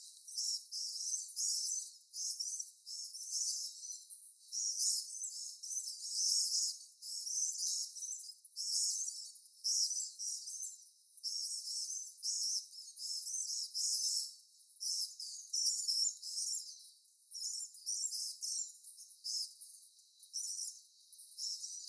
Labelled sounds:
Purple-crowned Lorikeet (Parvipsitta porphyrocephala)
- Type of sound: call